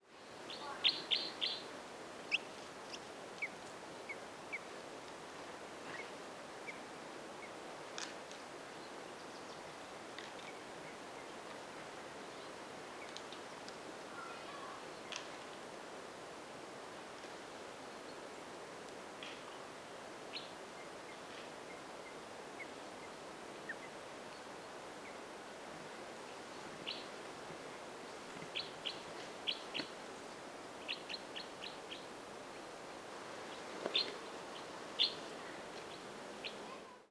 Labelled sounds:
Red Crossbill (Loxia curvirostra)
- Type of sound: call, flight call
- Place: Sääre, Torgu vald, Saaremaa, Estonia
- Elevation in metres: 10
- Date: 2023-10-24 08:30
- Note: Feeding on a spruce. HPF